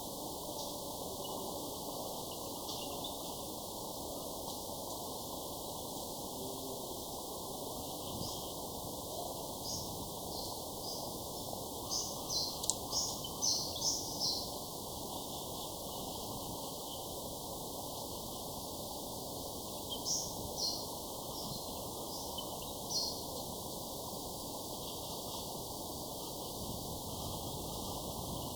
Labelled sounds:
White-tailed Crested Flycatcher (Elminia albonotata)
- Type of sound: call